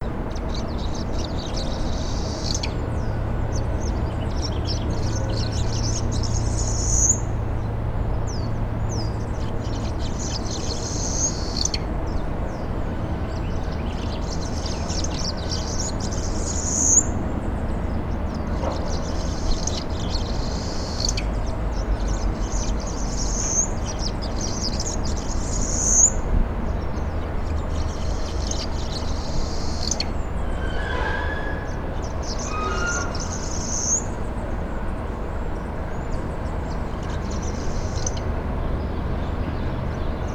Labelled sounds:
Blue-and-white Swallow (Pygochelidon cyanoleuca)
- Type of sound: call, song
- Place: Medellín, Medellín, Antioquia, Colombia
- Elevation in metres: 1600
- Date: 2015-12-16 06:00
- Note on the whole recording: Dos individuos vocalizando juntos, otro un poco mas alejado. Al principio canto y al final llamados muy modulados